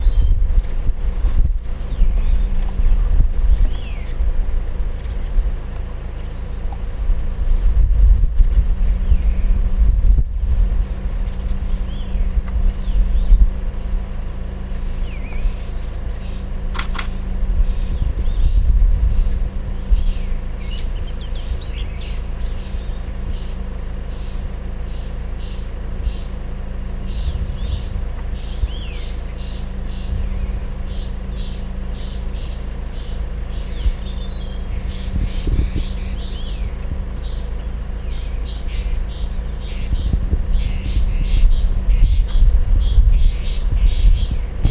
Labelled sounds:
Ferruginous Flycatcher (Muscicapa ferruginea)
- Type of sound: call, song
- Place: 太平山平元林道, Taiwan
- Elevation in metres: 2000
- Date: 2023-05-28 06:32